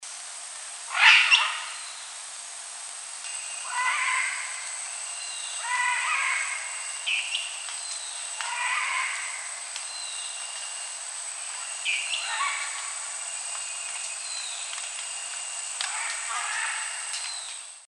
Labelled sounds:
Scarlet Macaw (Ara macao)
- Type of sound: call
- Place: Cristalino Jungle Lodge, MT, Brazil
- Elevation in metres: 250
- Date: 1997-09-05 08:40
- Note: Castanheiras trail. Terra firme forest